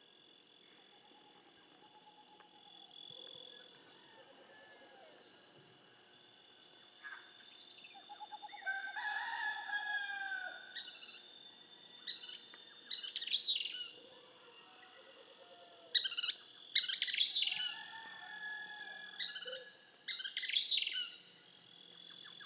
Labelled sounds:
Thick-billed Kingbird (Tyrannus crassirostris)
- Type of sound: dawn song